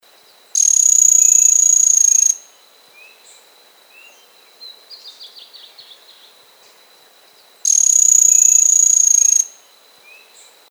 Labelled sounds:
Ochre-collared Piculet (Picumnus temminckii)
- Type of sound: song
- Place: Brazil Parque Estadual Intervales, SP, Brazil
- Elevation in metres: 850
- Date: 2005-05-19 08:00